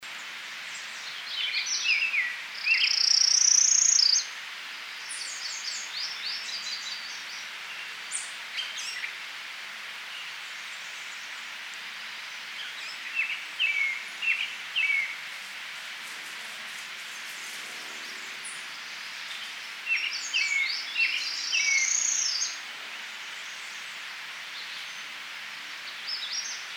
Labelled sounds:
Northern Parula (Setophaga americana)
- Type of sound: song
- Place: S of Old Mine Rd X Millbrook Rd, Delaware Water Gap area, Warren Co., NJ, United States
- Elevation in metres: 130
- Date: 2012-05-18 12:05
- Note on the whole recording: Natural song from an unseen bird about 8m up in sugar maple near power line cut